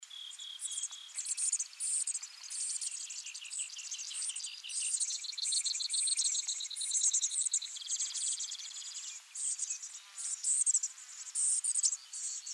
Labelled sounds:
American Bushtit (Psaltriparus minimus)
- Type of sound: call
- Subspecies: plumbeus
- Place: Wyman Canyon, White Mountains, Inyo, California, United States
- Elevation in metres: 1800
- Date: 1995-06-02
- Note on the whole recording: interval shortened at 2:03; 8-10 birds; P. m. plumbeus (providentialis G&M, not IOC)